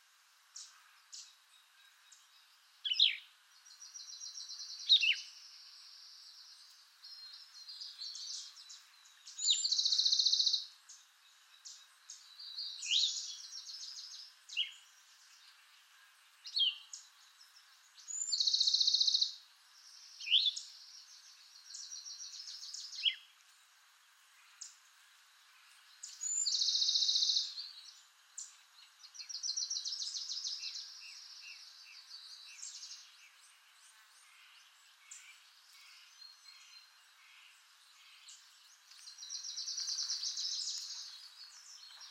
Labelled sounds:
Plumbeous Vireo (Vireo plumbeus)
- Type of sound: song